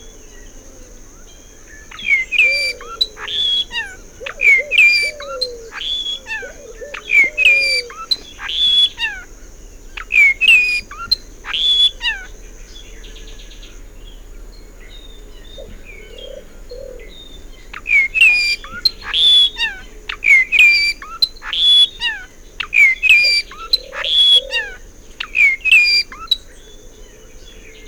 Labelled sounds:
Black Catbird (Melanoptila glabrirostris)
- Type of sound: song